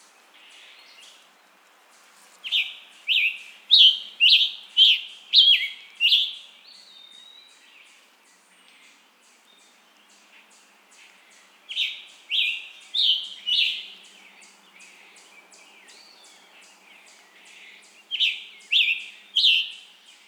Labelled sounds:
Scarlet Tanager (Piranga olivacea)